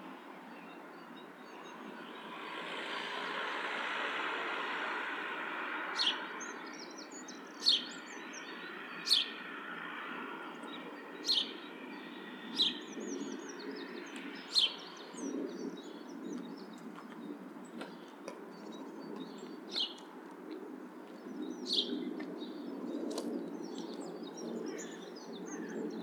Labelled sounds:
House Sparrow (Passer domesticus)
- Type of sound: call